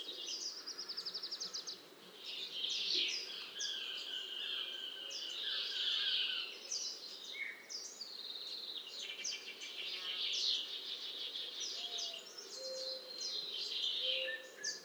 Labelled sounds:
Common Ground Dove (Columbina passerina)
- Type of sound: song